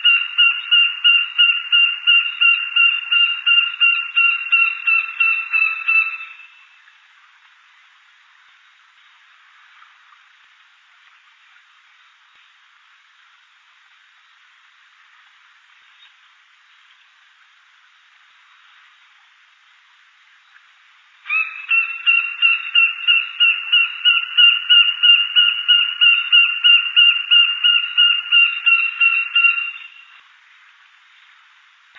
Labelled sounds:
Northern Goshawk (Accipiter gentilis)
- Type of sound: alarm call